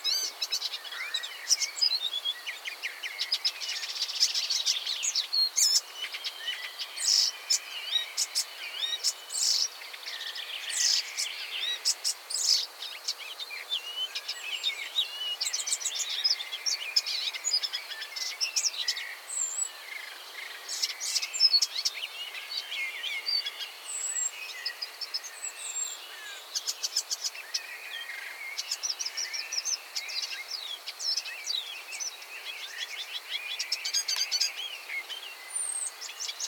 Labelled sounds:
Icterine Warbler (Hippolais icterina)
- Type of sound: song